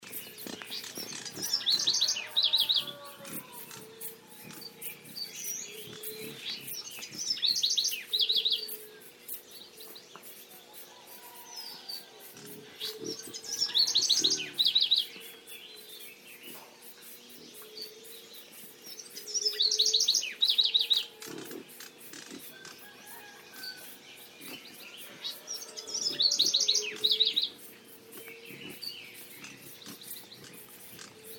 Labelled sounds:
House Wren (Troglodytes aedon)
- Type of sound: song
- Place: Hostal Izhcayluma, Vilcambamba, Ecuador
- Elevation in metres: 1700
- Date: 2014-12-14 06:00
- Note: The bird was singing early in the morning. A hummingbird was buzzing nearby